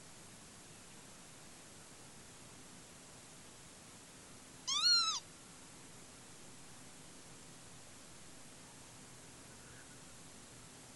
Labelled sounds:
Northern Lapwing (Vanellus vanellus)
- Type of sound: call, nocturnal flight call
- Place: Ballycotton, County Cork, Ireland
- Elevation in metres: 0
- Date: 2022-08-07 02:00